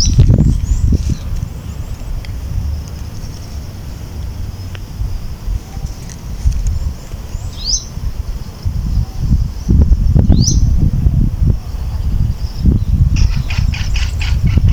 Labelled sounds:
Pygmy Sunbird (Hedydipna platura)